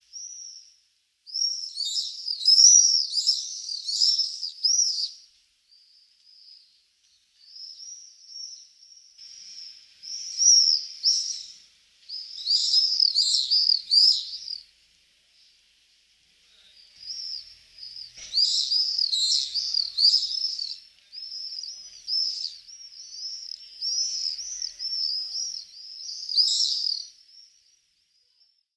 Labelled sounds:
Common Swift (Apus apus)
- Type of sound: call, duet
- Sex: female, male
- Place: Coria del Río, Sevilla, Andalucía, Spain
- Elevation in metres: 20
- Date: 2018-05-30 21:00
- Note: A couple of swifts duetting from a nest, while others passed flying outside (banging)